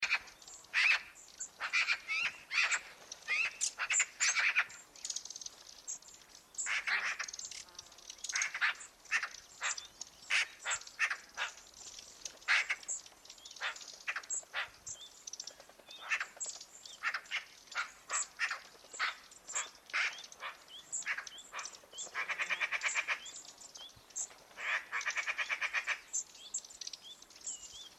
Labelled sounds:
Eurasian Magpie (Pica pica)
- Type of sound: call
- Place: Khar Turan National Park (near Biyārjomand), Shahrud, Semnan, Iran
- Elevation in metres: 1100
- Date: 2019-05-01 10:00